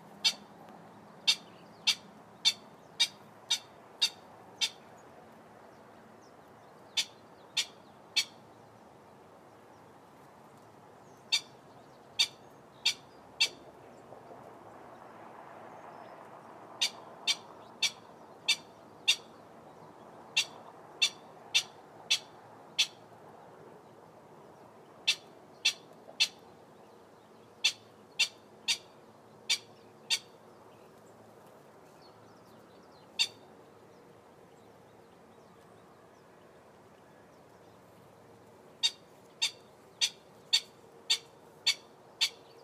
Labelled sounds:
Ridgway's Rail (Rallus obsoletus)
- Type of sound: call